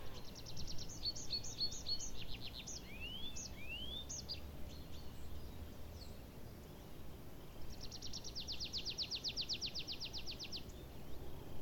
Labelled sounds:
Tree Pipit (Anthus trivialis)
- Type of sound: song
- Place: Altmarkkreis Salzwedel (near Klötze), Sachsen-Anhalt, Germany
- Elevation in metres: 60
- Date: 2021-04-20 07:35